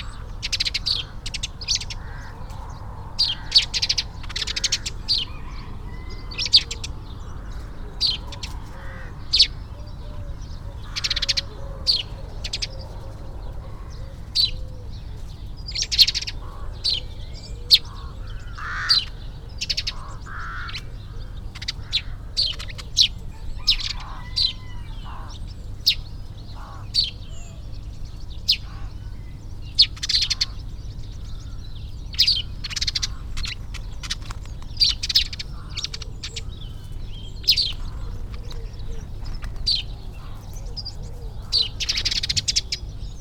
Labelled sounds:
Eurasian Tree Sparrow (Passer montanus)
- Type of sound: call